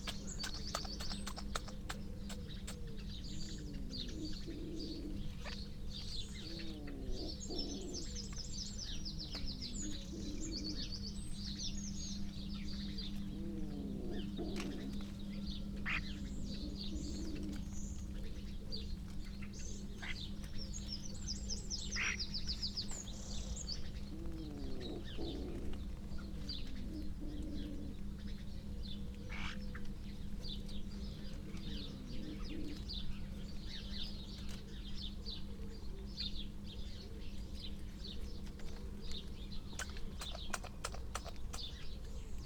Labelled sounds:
Common Starling (Sturnus vulgaris)